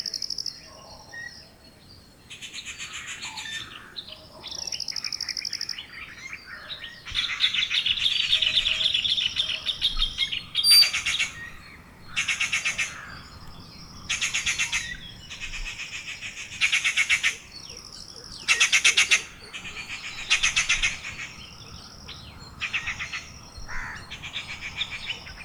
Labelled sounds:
Rufous Treepie (Dendrocitta vagabunda)
- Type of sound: call